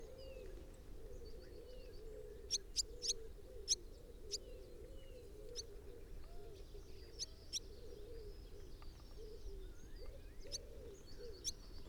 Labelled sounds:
Barn Swallow (Hirundo rustica)
- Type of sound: call
- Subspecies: rustica
- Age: adult
- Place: Great Britain (near Helperthorpe), North Yorkshire, England, United Kingdom
- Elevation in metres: 80
- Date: 2020-07-24 07:48
- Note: Swallow call ... dpa 4060s in parabolic to MixPre3 ... not edited ... background noise